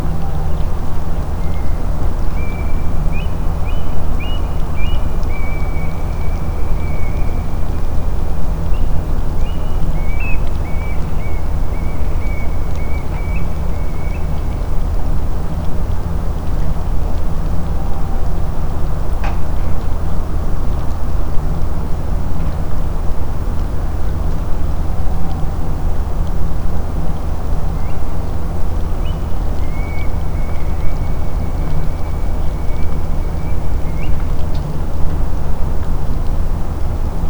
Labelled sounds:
Eurasian Stone-curlew (Burhinus oedicnemus)
- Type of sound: nocturnal flight call
- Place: Arrondissement de Tulle (near Tulle), Corrèze, Nouvelle-Aquitaine, France
- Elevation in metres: 320
- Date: 2024-03-06 01:43
- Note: Gros passage d'Œdicnème cette nuit